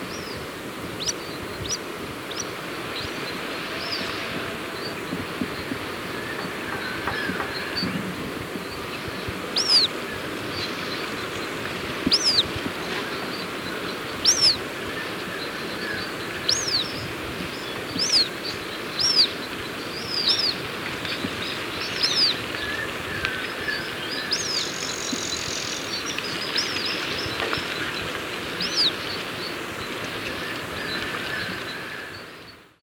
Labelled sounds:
White-rumped Hawk (Parabuteo leucorrhous)
- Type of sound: call